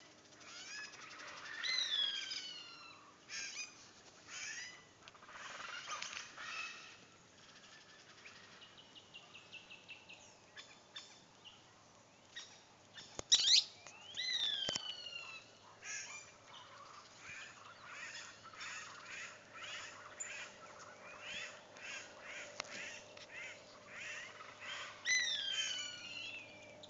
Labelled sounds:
Grey Hawk (Buteo plagiatus)
- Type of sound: call
- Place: Paraje del Rey, San Blas, Nayarit, Mexico
- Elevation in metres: 10
- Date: 2015-03-07 09:50